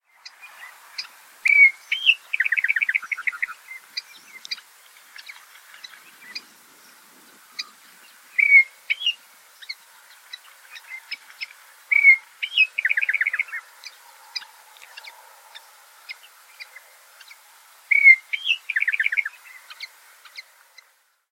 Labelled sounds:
Lesser Swamp Warbler (Acrocephalus gracilirostris)
- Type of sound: song
- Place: Port Alfred, Western District, Eastern Cape, South Africa
- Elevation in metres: 0
- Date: 2021-07-30 10:20
- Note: Calling from within reeds alongside a farm dam